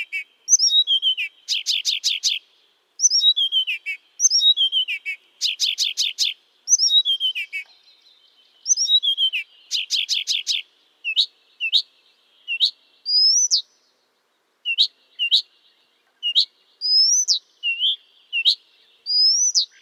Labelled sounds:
Blyth's Reed Warbler (Acrocephalus dumetorum)
- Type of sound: song